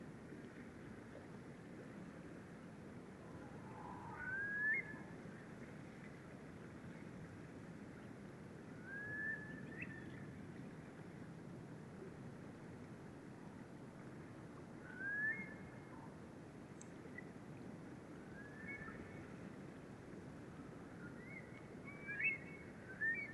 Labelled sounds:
Eurasian Curlew (Numenius arquata)
- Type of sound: nocturnal flight call
- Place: Ballyvoge, Cork, County Cork, Ireland
- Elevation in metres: 50
- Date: 2022-03-02 03:00